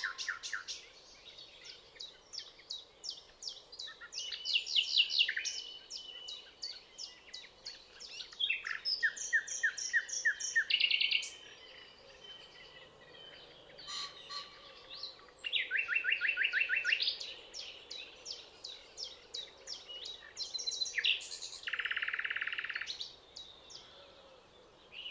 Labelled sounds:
Common Nightingale (Luscinia megarhynchos)
- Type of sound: song